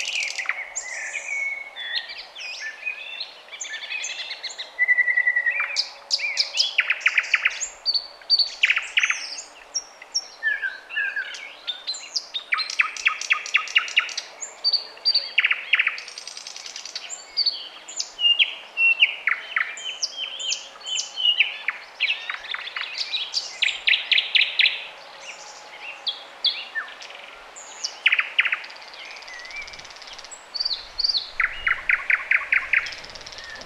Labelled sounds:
Thrush Nightingale (Luscinia luscinia)
- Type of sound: song